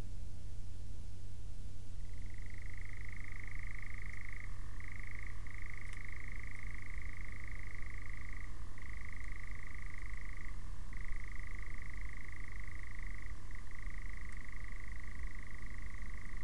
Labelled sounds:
European Nightjar (Caprimulgus europaeus)
- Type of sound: song